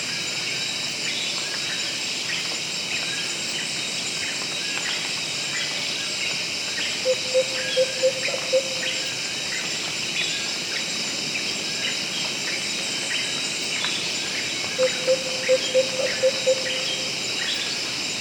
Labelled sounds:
Red-crowned Barbet (Psilopogon rafflesii)
- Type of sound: song